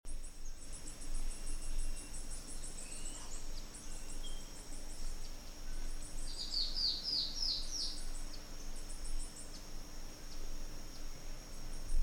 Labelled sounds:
Black-throated Antbird (Myrmophylax atrothorax)
- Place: PNN Chiribiquete, cunaré- Amú, Colombia
- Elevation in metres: 350
- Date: 2001-01-02